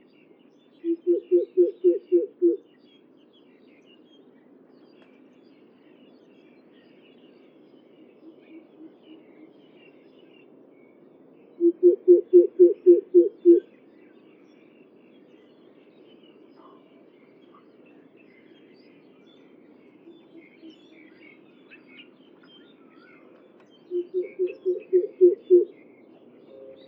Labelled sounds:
Greater Coucal (Centropus sinensis)
- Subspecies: sinensis
- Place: Mai Po NR, Hong Kong, China
- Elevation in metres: 5
- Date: 2018-03-07 17:00
- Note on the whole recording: Dense shrub at edge of mangrove. Normalised, 8dB NR, 12dB LP 1kHz